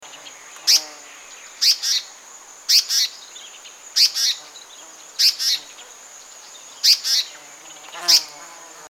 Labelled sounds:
African Paradise Flycatcher (Terpsiphone viridis)
- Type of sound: call
- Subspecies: plumbeiceps
- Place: Liwonde NP southern area, Machinga, Southern Region, Malawi
- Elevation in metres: 480
- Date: 2015-12-06 08:20